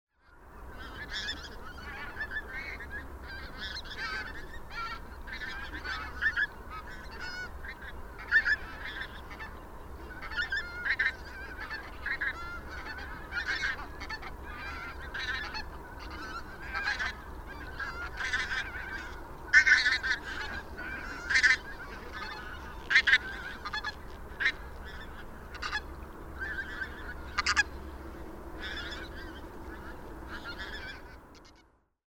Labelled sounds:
Pink-footed Goose (Anser brachyrhynchus)
- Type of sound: call
- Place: De Haan, West-Vlaanderen, Vlaanderen, Belgium
- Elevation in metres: 0
- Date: 2021-01-09 10:00
- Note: Calls of a group with birds landing and joining the group